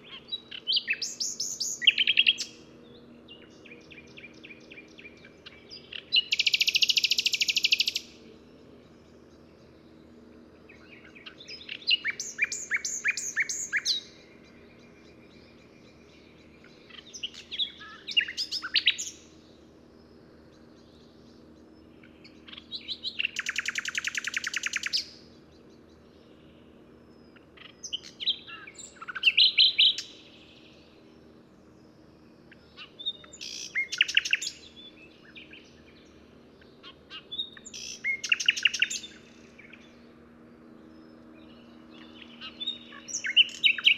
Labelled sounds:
Common Nightingale (Luscinia megarhynchos)
- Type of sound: song